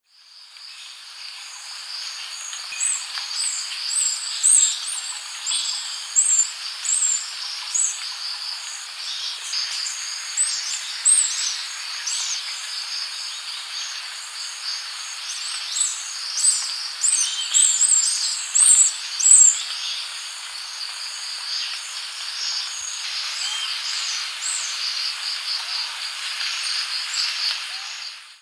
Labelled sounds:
Sooty Barbet (Caloramphus hayii)
- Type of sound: song
- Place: Roi chan pan wang, Thailand
- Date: 2003-07-29